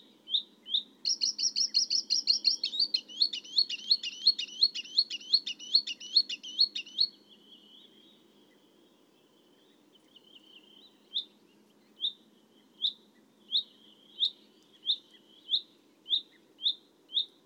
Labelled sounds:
Bluethroat (Luscinia svecica)
- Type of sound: song